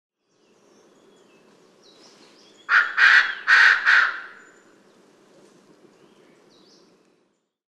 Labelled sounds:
Koklass Pheasant (Pucrasia macrolopha)
- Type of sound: song
- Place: NW of Pangot, Uttarakhand, India
- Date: 2019-04-13 07:30